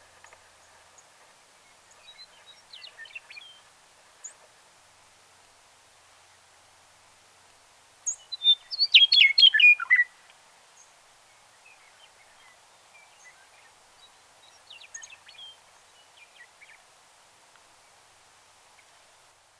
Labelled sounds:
Western Meadowlark (Sturnella neglecta)
- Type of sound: song